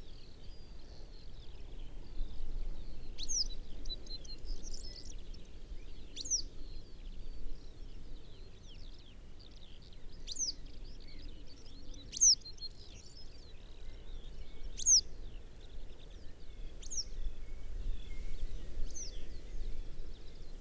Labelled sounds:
Western Yellow Wagtail (Motacilla flava)